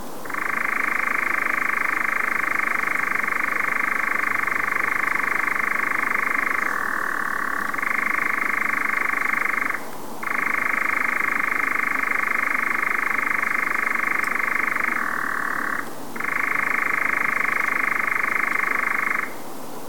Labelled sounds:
European Nightjar (Caprimulgus europaeus)
- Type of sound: song
- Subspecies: europaeus
- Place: Broadland Country Park (near Horsford), Norfolk, England, United Kingdom
- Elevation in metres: 40
- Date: 2022-06-15 21:45